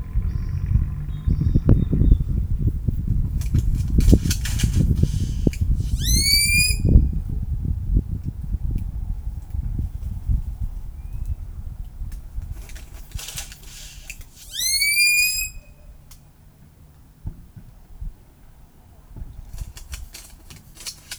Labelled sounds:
Great-tailed Grackle (Quiscalus mexicanus)